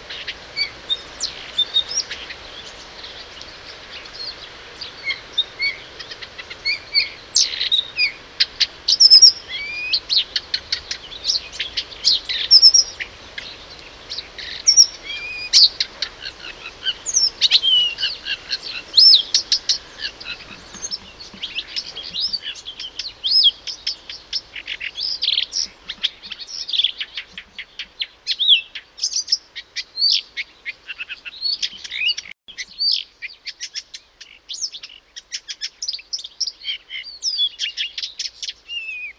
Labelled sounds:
Blyth's Reed Warbler (Acrocephalus dumetorum)
- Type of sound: song